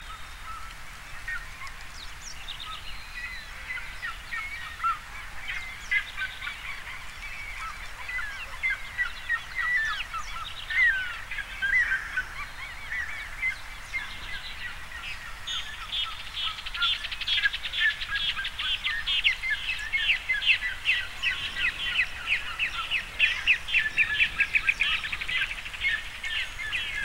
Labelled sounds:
Red-legged Seriema (Cariama cristata)